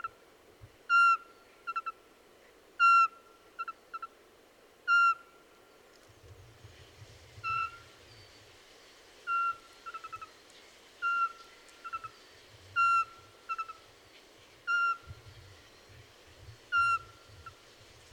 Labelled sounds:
Eurasian Pygmy Owl (Glaucidium passerinum)
- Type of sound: song